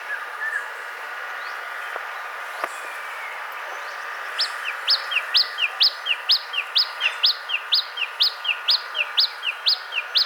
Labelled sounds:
Common Tailorbird (Orthotomus sutorius)
- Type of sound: call
- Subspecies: maculicollis
- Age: adult
- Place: North-East Penang Island District (near Bukit Bendera), Penang, Malaysia
- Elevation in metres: 750
- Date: 2024-03-19 09:30
- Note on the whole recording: Natural vocalizations from single individual perched at top of small tree near Masjid Bukit Bendera